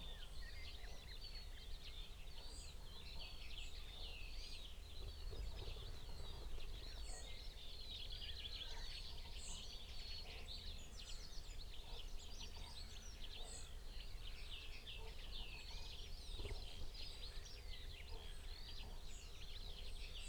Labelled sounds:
Willow Warbler (Phylloscopus trochilus)